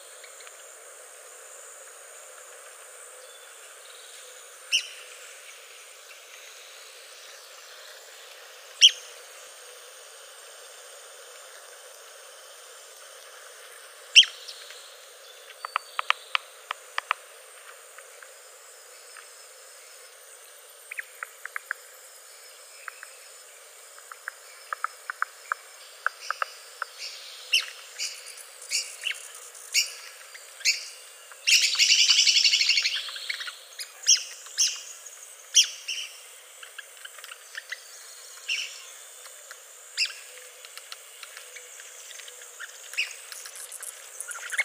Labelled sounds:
Red-cockaded Woodpecker (Leuconotopicus borealis)